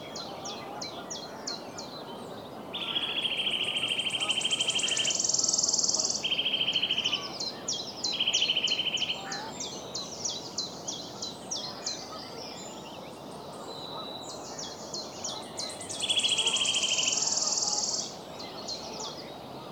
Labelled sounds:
Wood Warbler (Phylloscopus sibilatrix)
- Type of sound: song